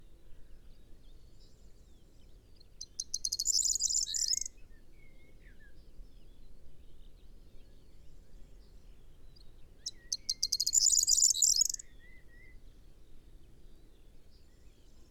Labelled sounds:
Corn Bunting (Emberiza calandra)
- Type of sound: song
- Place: Ryedale District (near Helperthorpe), North Yorkshire, England, United Kingdom
- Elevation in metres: 80
- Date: 2015-05-19 06:06